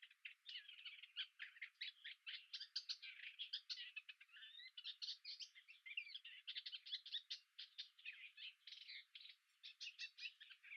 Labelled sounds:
Thick-billed Warbler (Arundinax aedon)
- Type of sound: subsong